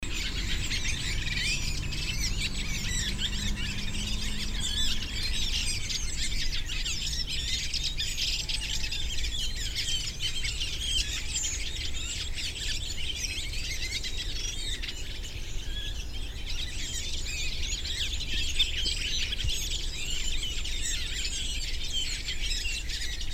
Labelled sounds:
Redwing (Turdus iliacus)
- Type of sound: call
- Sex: female, male
- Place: Dervaig, Argyll and Bute, Scotland, United Kingdom
- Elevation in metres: 0
- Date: 2013-04-15 18:45
- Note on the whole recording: Redwing flocking calls ... parabolic reflector ... not filtered